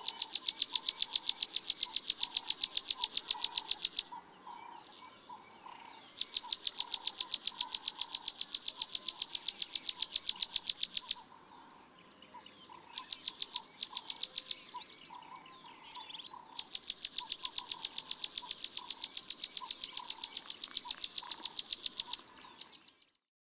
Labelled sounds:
Karoo Prinia (Prinia maculosa)
- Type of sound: song